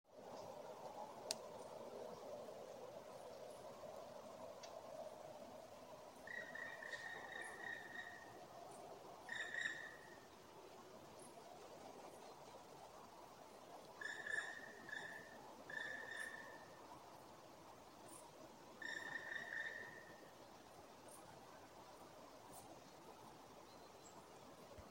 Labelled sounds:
Black Woodpecker (Dryocopus martius)
- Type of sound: flight call
- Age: adult
- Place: Kupina, Općina Oprisavci, Brodsko-posavska županija, Croatia
- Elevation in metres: 90
- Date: 2020-09-19 17:30